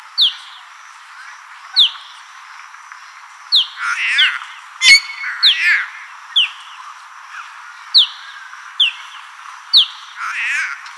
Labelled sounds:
Scarlet-chested Sunbird (Chalcomitra senegalensis)
- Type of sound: song
- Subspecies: lamperti
- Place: Makerere University, Kampala, Central Region, Uganda
- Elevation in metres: 1200
- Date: 2013-02-26 06:30